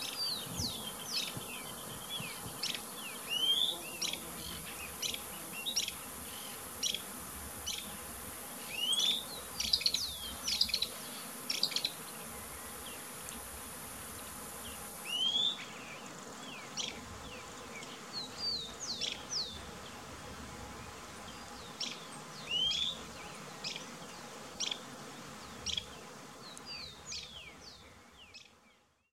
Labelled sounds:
Fuscous Flycatcher (Cnemotriccus fuscatus)